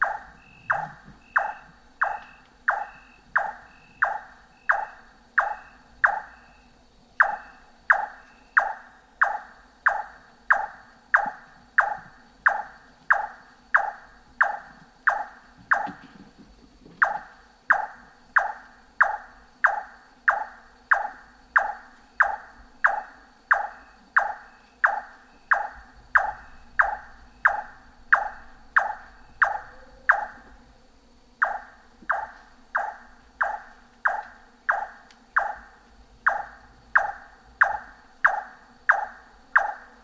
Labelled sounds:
Large-tailed Nightjar (Caprimulgus macrurus)
- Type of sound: song
- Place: Corbett NP, Uttaranchal, India
- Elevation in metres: 600